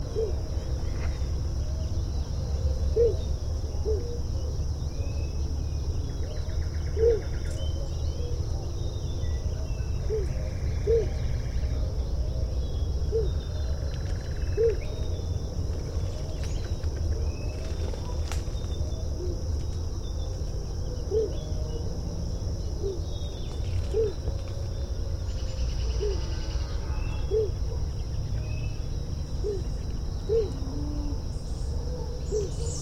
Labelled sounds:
Russet-crowned Motmot (Momotus mexicanus)
- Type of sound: song
- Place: CAmino a los limones Tlayecac Morelos, Mexico
- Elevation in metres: 1400
- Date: 2016-07-13 08:00